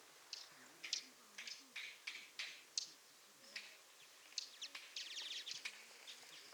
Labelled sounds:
Dusky Warbler (Phylloscopus fuscatus)
- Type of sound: call
- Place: Urdgol, Chandmani, Khovd, Mongolia
- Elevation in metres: 1700
- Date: 2022-08-30 09:00